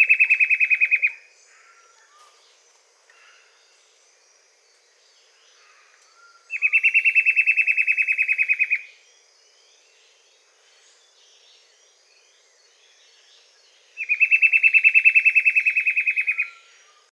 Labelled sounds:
Tapajos Fire-eye (Pyriglena similis)
- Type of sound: song